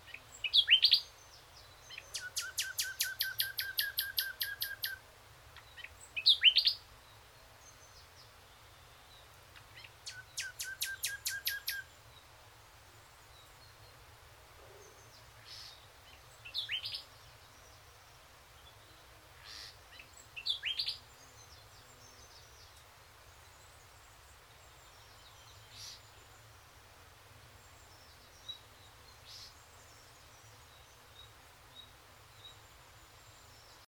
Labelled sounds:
Common Nightingale (Luscinia megarhynchos)